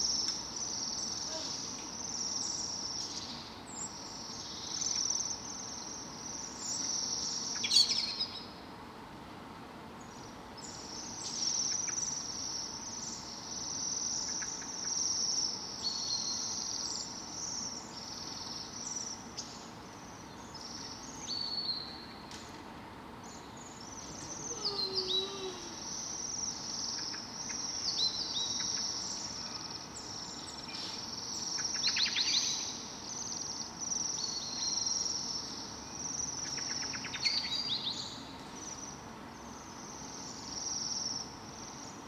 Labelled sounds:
Bohemian Waxwing (Bombycilla garrulus)